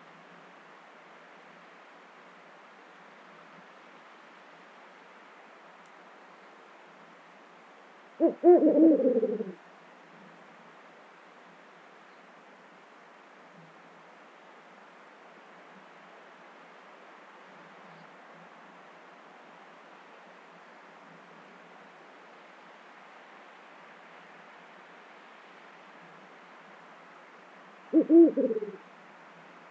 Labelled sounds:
Lesser Horned Owl (Bubo magellanicus)